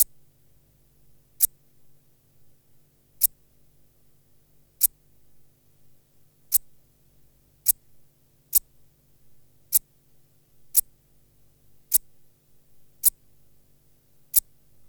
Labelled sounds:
Epirus Marbled Bush-cricket (Eupholidoptera epirotica)
- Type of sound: calling song